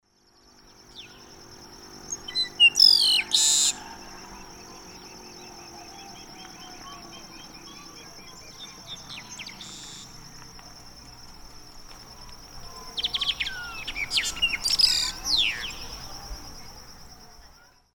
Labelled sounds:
Peruvian Meadowlark (Leistes bellicosus)
- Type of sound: song
- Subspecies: bellicosa
- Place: Loja: Reserva Jorupe ca. 4 km E Macará, Ecuador
- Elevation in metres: 475
- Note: Moore et al. 2013: Bird Sounds of Ecuador DVD Perched and in display flight